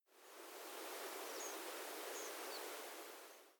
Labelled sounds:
Tree Pipit (Anthus trivialis)
- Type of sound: call, flight call
- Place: Gmina Rydzyna (near Dąbcze), leszczyński, wielkopolskie, Poland
- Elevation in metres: 90
- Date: 2019-08-19 07:00